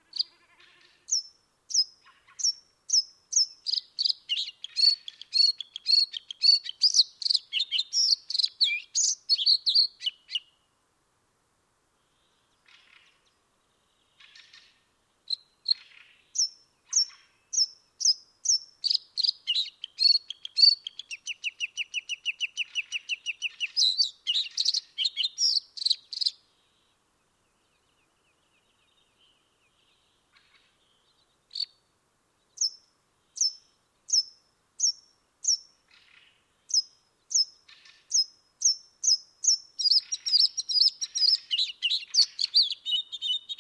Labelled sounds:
Bluethroat (Luscinia svecica)
- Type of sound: song